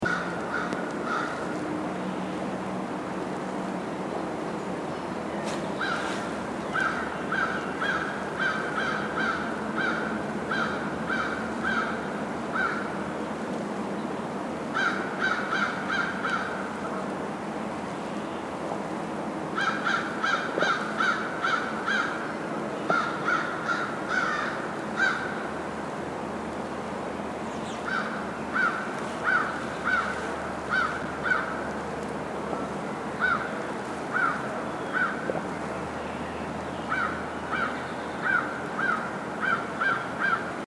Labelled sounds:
American Crow (Corvus brachyrhynchos)
- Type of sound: call
- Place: Dryden (near Ithaca), Tompkins County, New York, United States
- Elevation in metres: 320
- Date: 2021-04-07 08:30